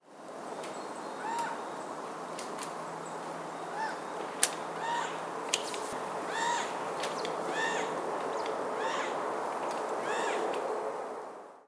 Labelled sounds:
Eurasian Jay (Garrulus glandarius)
- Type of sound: flight call
- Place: Jerikonmäki, Kirkkonummi, Uusimaa, Finland
- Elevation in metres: 0
- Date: 2019-03-27 08:10